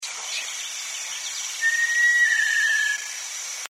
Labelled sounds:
Little Tinamou (Crypturellus soui)
- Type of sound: song
- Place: Finca La Magnolia, Corregimiento Totumo, Ibague, Tolima, Colombia
- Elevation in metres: 1000
- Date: 1999-08-07 14:00